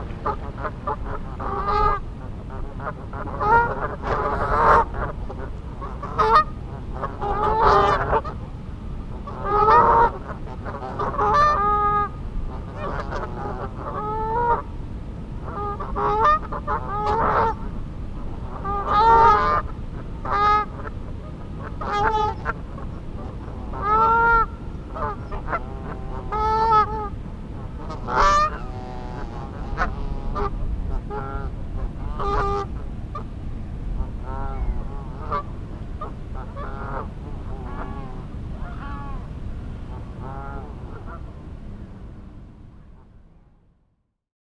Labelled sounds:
Canada Goose (Branta canadensis)
- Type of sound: call